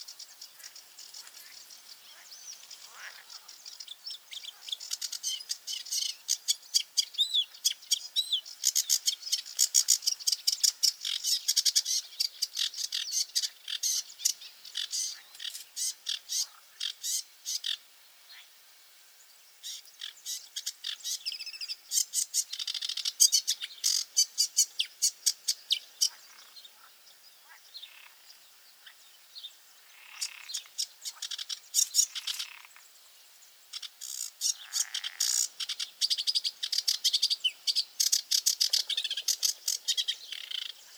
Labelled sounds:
Sedge Warbler (Acrocephalus schoenobaenus)
- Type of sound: song